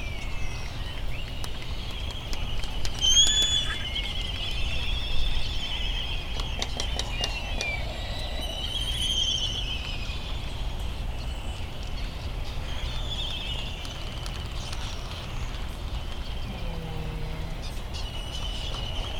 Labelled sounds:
Laysan Albatross (Phoebastria immutabilis)